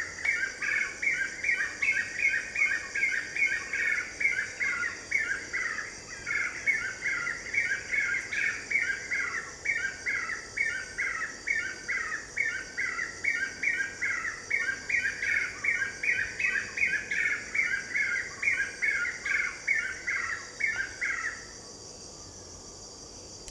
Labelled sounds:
Black-fronted Nunbird (Monasa nigrifrons)
- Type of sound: song